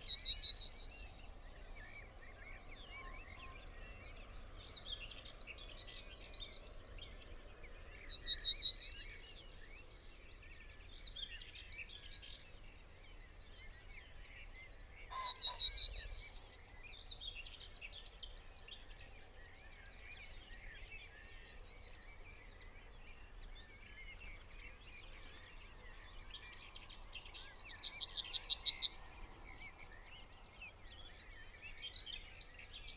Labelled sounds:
Yellowhammer (Emberiza citrinella)
- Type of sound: song